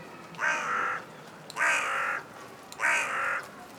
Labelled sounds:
Carrion Crow (Corvus corone)
- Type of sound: alarm call
- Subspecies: corone
- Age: adult
- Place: Garden of the botanical school (near Paris), Arrondissement de Paris, Île-de-France, France
- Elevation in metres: 40
- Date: 2019-12-07 16:30
- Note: Click-prefixed territorial display, unringed crow. Distance: <3m Equipment: Tascam DR-100MKIII + Sennheiser ME66/K6 + Rycote Super Softie Edits: none